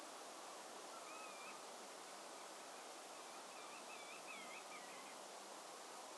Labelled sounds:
Black-tailed Godwit (Limosa limosa)
- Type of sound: flight call, nocturnal flight call, song
- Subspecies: islandica
- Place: Knott End-on-Sea, Fylde, Lancashire, England, United Kingdom
- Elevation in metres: 0
- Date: 2018-04-19 23:20